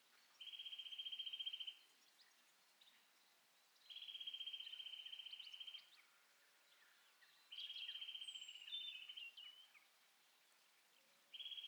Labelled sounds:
Eurasian Nuthatch (Sitta europaea)
- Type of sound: call, song
- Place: Underhill Farm, Peak National Park, Staffordshire, England, United Kingdom
- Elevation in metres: 340
- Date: 2018-04-13 10:00